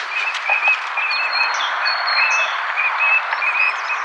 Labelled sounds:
Eurasian Teal (Anas crecca)
- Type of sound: call, song
- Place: Karower Teiche, Berlin, Germany
- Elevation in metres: 50
- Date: 2017-03-12 09:15